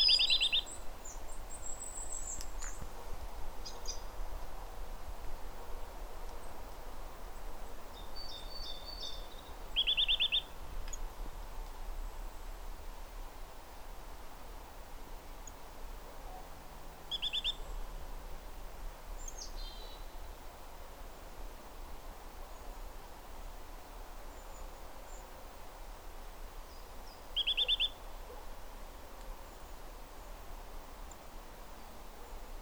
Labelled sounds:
Eurasian Nuthatch (Sitta europaea)
- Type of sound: call